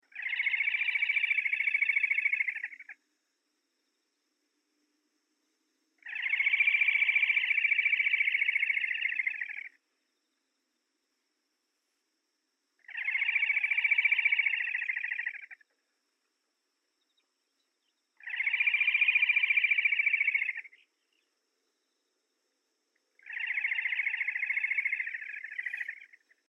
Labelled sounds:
Brown Crake (Zapornia akool)
- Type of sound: song
- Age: adult
- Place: Shanghai, Shanghai, China
- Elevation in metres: 0
- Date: 2020-09-20 07:53
- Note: BY CELL PHONE